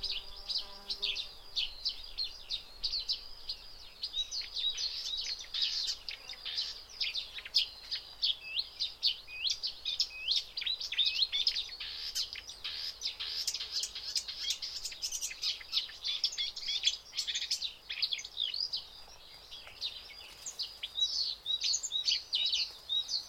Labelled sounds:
Marsh Warbler (Acrocephalus palustris)
- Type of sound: song